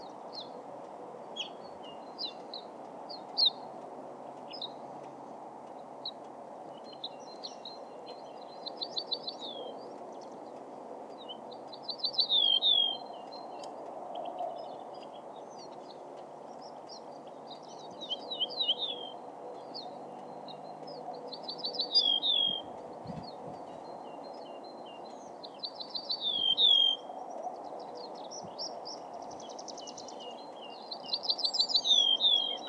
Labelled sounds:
Ortolan Bunting (Emberiza hortulana)
- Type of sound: call, song
- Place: Hörnefors, Umeå, Västerbottens län, Sweden
- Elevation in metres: 10
- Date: 2017-05-16 08:30
- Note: Three birds engaged in courtship